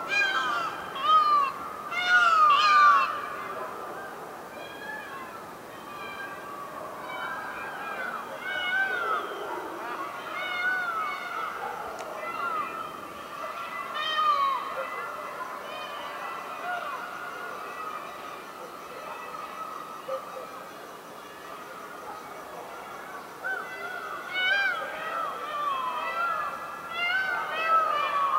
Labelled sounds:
Indian Peafowl (Pavo cristatus)
- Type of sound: song